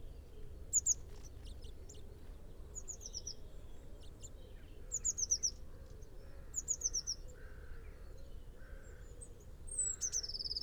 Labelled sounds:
Eurasian Blue Tit (Cyanistes caeruleus)